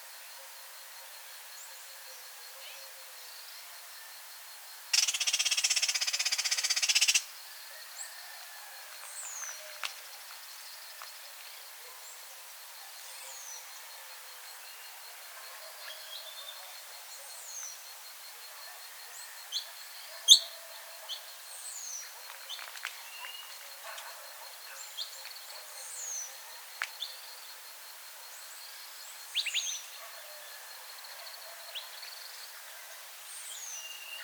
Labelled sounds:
Streak-backed Oriole (Icterus pustulatus)
- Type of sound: call